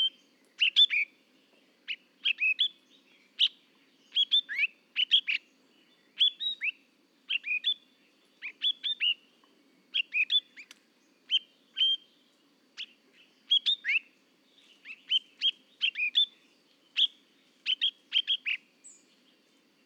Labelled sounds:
Chestnut Bulbul (Hemixos castanonotus)
- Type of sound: song